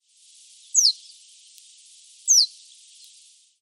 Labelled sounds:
Common Reed Bunting (Emberiza schoeniclus)
- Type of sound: call
- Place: Uzein, Pyrénées-Atlantiques, Aquitaine, France
- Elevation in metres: 170
- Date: 2013-11-19 16:00